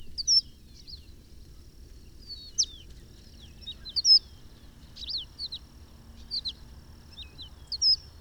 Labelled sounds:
Horned Lark (Eremophila alpestris)
- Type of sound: alarm call
- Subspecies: chrysolaema
- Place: Presa San Ildefonso, Aculco, Estado de México, Mexico
- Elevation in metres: 2300
- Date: 2017-08-18 09:30
- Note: wildtronics mono amplified DR05 audacity, amplified and Aufilter